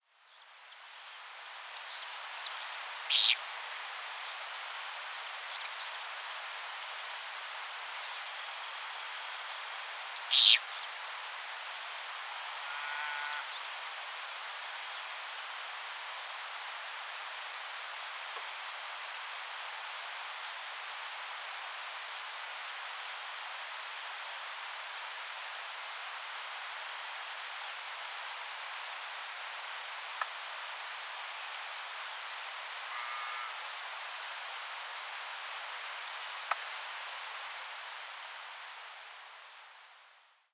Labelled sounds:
Corn Bunting (Emberiza calandra)
- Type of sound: call
- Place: Tarifa, Spain
- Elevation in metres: 30
- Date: 2015-03-29 09:00